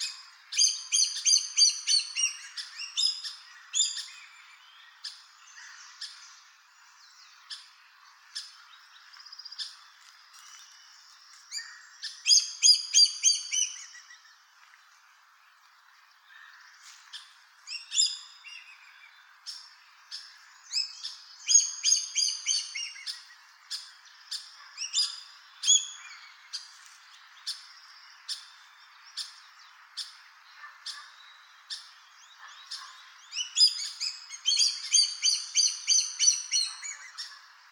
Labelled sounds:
Common Black Hawk (Buteogallus anthracinus)
- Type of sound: song